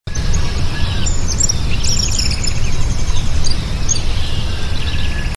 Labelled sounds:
Cattle Tyrant (Machetornis rixosa)
- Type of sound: song
- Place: Parque Municipal Nove de Julho, São Paulo, SP, Brazil
- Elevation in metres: 760
- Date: 2009-11-01 07:55